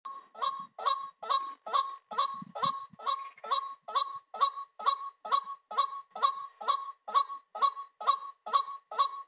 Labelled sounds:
White-breasted Waterhen (Amaurornis phoenicurus)
- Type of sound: call
- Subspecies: phoenicurus
- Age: adult
- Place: Shanghai, Shanghai, China
- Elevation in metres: 0
- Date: 2021-06-14 00:21